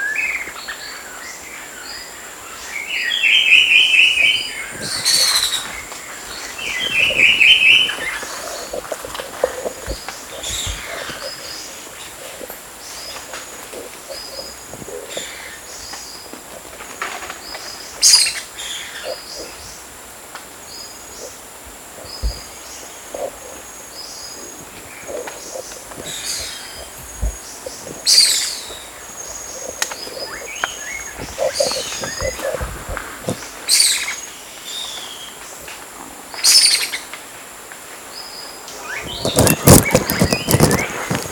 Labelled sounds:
Rufous Coucal (Centropus unirufus)
- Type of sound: call